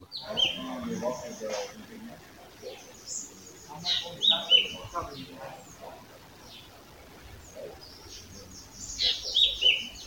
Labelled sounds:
Golden-fronted Leafbird (Chloropsis aurifrons)
- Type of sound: aberrant, call, song
- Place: Bengaluru, Ramanagara, Karnataka, India
- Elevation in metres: 850
- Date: 2021-10-20 14:00